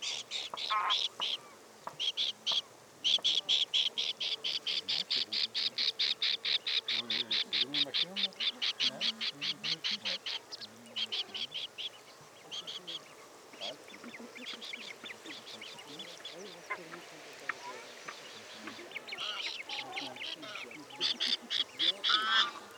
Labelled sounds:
Common Tern (Sterna hirundo)